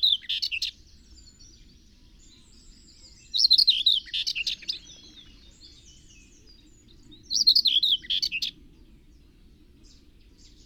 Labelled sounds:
Common Whitethroat (Curruca communis)
- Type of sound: song